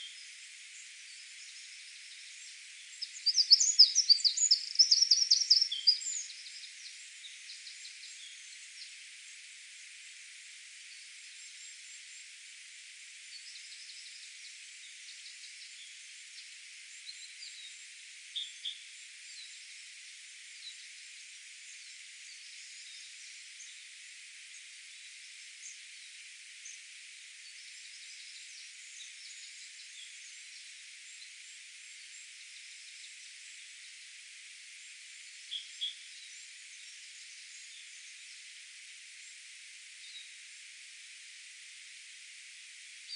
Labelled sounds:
Eurasian Wren (Troglodytes troglodytes)
- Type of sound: song